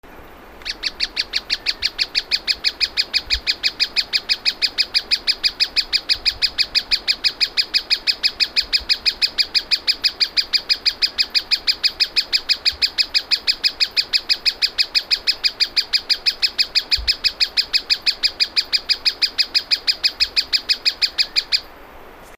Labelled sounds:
Mouse-colored Tapaculo (Scytalopus speluncae)
- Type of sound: song
- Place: Serra da Mantiqueira-São José dos Campos, Brazil
- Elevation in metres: 1500
- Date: 2010-04-15 11:00